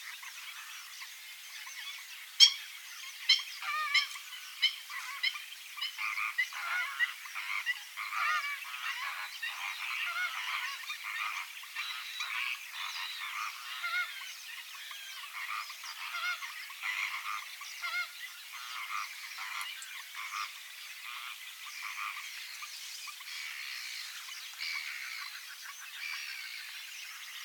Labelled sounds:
Greater Flamingo (Phoenicopterus roseus)
- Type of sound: call
- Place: Portiragnes, Hérault, Occitanie, France
- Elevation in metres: 0
- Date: 2021-05-06 07:00